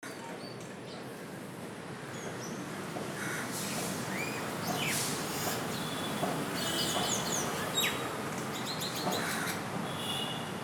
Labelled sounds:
Common Myna (Acridotheres tristis)
- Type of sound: call
- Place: SV Road, Jogeshwari, Mumbai Suburban, Maharashtra, India
- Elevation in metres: 20
- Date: 2020-10-21 09:00